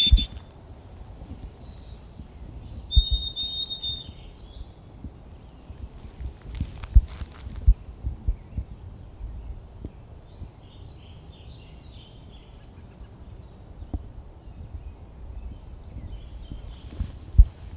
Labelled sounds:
White-throated Sparrow (Zonotrichia albicollis)
- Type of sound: song